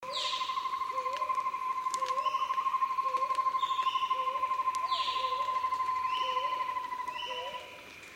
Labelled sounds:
Asian Barred Owlet (Glaucidium cuculoides)
- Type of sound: song
- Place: Kaeng Krachan National Park, Ban Krang, KM 15-18, Phetchaburi, Thailand
- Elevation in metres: 320
- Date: 2015-01-29 05:00